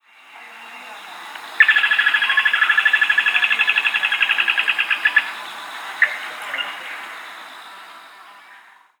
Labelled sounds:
Grey-headed Woodpecker (Picus canus)
- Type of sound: call
- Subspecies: hessei
- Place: Back to Nature Eco Resort - Pokhara, Kaski, Gandaki Province, Nepal
- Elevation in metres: 1030
- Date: 2023-11-01 08:17